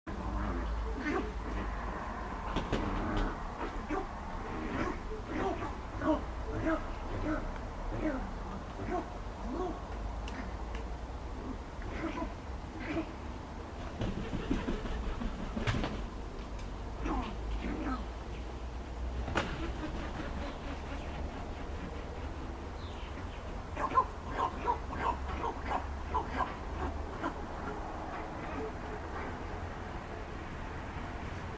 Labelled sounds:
Northern Bald Ibis (Geronticus eremita)
- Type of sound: call
- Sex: female, male
- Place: frontera, cádiz, andalucía, Spain
- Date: 2017-03-01